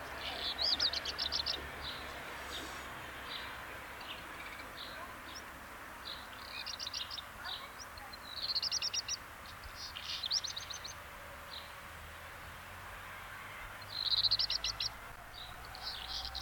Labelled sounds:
Common Redstart (Phoenicurus phoenicurus)
- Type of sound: aberrant, call
- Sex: male
- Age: adult
- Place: Wahlen, Laufen, Basel-Landschaft, Switzerland
- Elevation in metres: 420
- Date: 2020-04-02 16:30